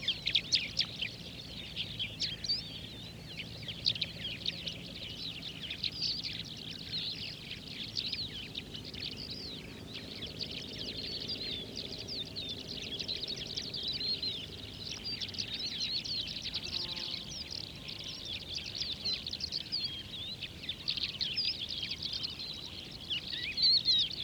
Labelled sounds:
Black-bellied Sandgrouse (Pterocles orientalis)
- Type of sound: flight call